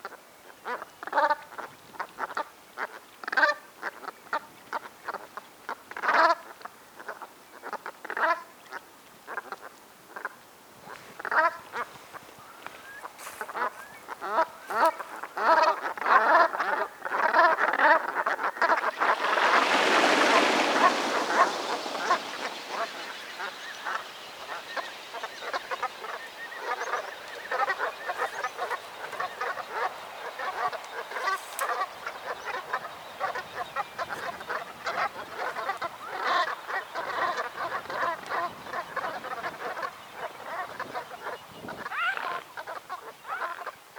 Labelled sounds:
Brant Goose (Branta bernicla)